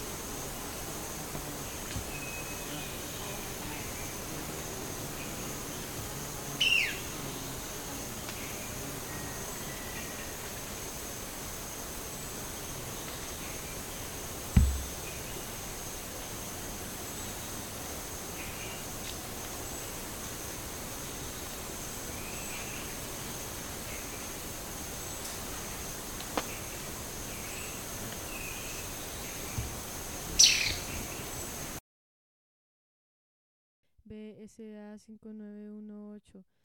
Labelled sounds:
Golden-headed Manakin (Ceratopipra erythrocephala)